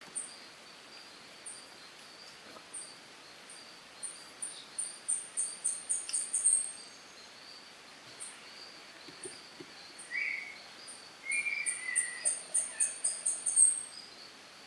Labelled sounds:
Dotted Tanager (Ixothraupis varia)
- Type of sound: song
- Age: adult
- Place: Sinop, Mato Grosso, Rio azul, Brazil
- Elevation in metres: 320
- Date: 2022-09-22 15:33
- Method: in the hand